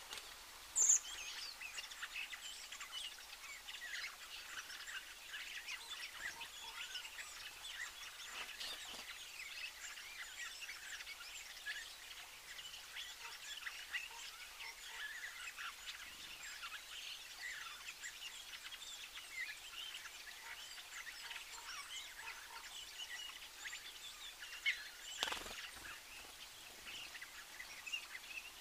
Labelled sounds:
Redwing (Turdus iliacus)